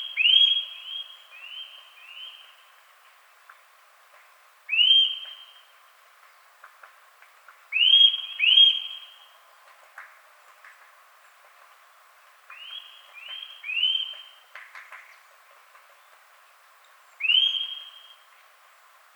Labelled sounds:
Eurasian Nuthatch (Sitta europaea)
- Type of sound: song